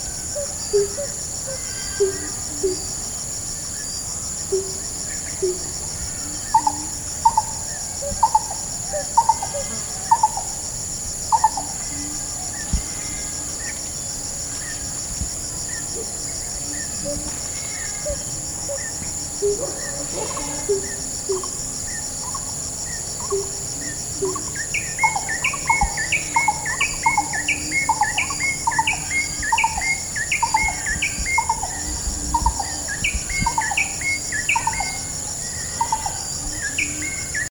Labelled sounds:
Lesser Coucal (Centropus bengalensis)